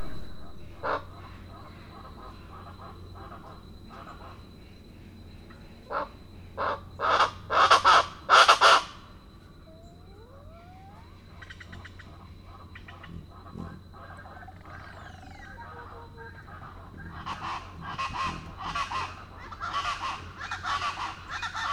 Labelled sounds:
Speckled Chachalaca (Ortalis guttata)
- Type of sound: chorus
- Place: Coroico, La Paz, BO, Bolivia
- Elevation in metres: 1800
- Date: 2005-11-20 07:49
- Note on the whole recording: two groups counter-chorusing. track T450. Habitat: Garden. Weather: ?. Perch height: 10m. Distance to observer: 5m. Id-ed by: Voice+sight. Sex of main vocalizer: ?. Number vocalizing: 2